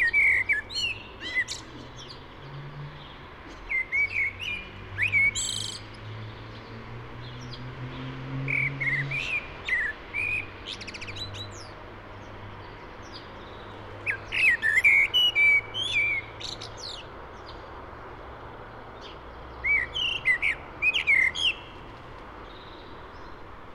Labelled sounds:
Common Blackbird (Turdus merula)
- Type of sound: song